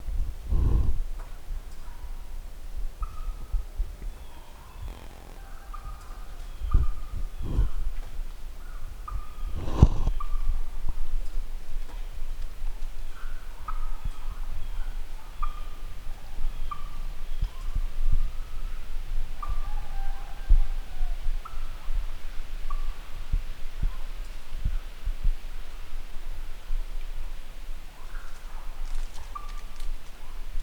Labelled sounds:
Wild Turkey (Meleagris gallopavo)
- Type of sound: call
- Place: Escanaba Township (near Flat Rock), Delta County, Michigan, United States
- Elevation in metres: 240
- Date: 2022-10-15 07:30
- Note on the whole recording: Unmodified recording of unseen birds made about a half hour predawn. Calls came from near ground level in woods while I was parked in car next to a pine plantation on one side and deciduous forest on the other side, recording with the microphone outside the car window. The calls were similar to dripping water but were louder, and came from several directions but mostly from under the deciduous trees. I could hear some movement of animals on the fallen leaves. It had rained overnight and temperature was not quite 30 degrees F; snow predicted